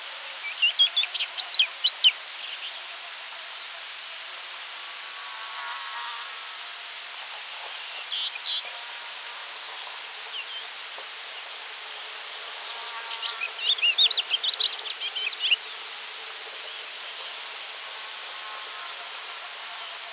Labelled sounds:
Thekla's Lark (Galerida theklae)